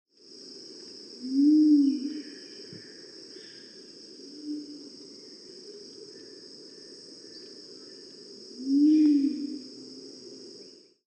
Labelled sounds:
Green Imperial Pigeon (Ducula aenea)